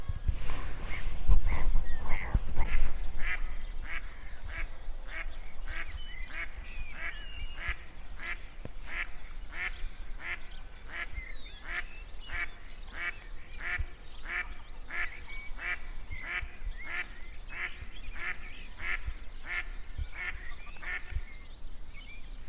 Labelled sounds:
Mallard (Anas platyrhynchos)
- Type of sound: call
- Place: Peine (near Edemissen), Niedersachsen, Germany
- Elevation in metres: 60
- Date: 2021-04-02 08:10